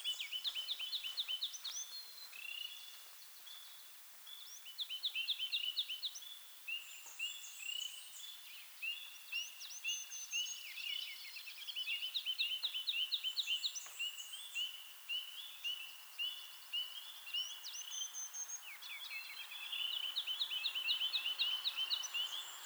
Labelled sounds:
Ruby-crowned Kinglet (Corthylio calendula)
- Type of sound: song